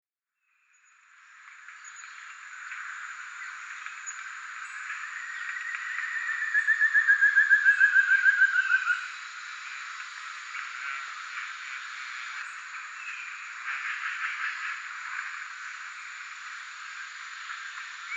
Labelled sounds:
Black-striped Woodcreeper (Xiphorhynchus lachrymosus)
- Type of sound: song
- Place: Esquinas lodge, Piedras Blancas NP, Puntarenas, Costa Rica
- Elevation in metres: 100
- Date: 2010-03-20 10:20
- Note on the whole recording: (Background: Chestnut-backed Antbird)